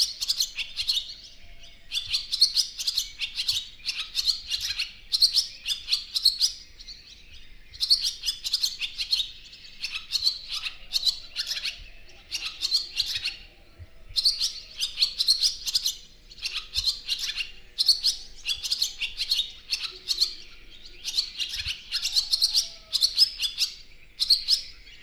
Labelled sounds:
Barn Swallow (Hirundo rustica)
- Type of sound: song